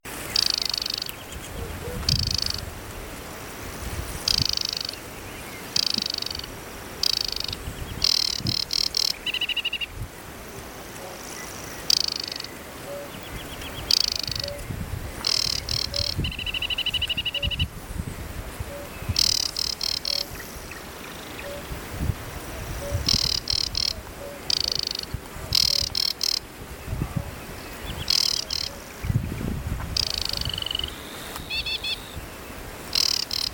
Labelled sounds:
Aquatic Warbler (Acrocephalus paludicola)
- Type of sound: song
- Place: Gmina Szamocin, chodzieski, wielkopolskie, Poland
- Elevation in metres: 50
- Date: 2017-06-25 20:30
- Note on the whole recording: Bird singing spontaneously. Playback in order to lure it. Habitat typical for this species. No flight display